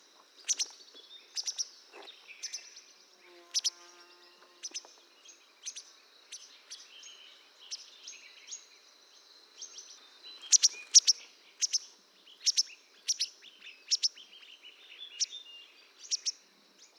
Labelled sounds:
White Wagtail (Motacilla alba)
- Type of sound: flight call
- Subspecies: leucopsis
- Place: Pak Sha O, Sai Kung District, New Territories, Hong Kong, China
- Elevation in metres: 70
- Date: 2013-12-14 07:30
- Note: Normalised, HP filter 12dB at 500Hz